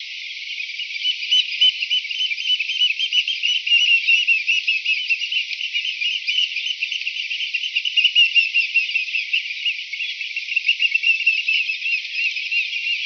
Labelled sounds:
Eurasian Oystercatcher (Haematopus ostralegus)
- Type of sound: call, flight call
- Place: Perros-Guirec, Cotes-d'Armor, Brittany, France
- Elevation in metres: 10
- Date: 2014-07-22 16:00